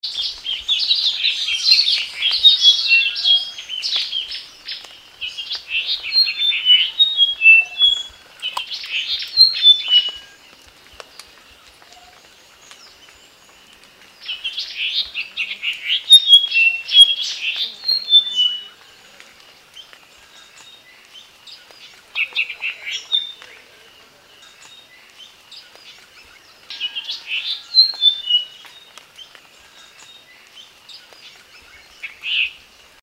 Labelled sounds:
Brown-throated Wattle-eye (Platysteira cyanea)
- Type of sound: song
- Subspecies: cyanea
- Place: Mankon Sacred Forest, Mankon, Cameroon
- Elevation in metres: 1300
- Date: 2012-04-03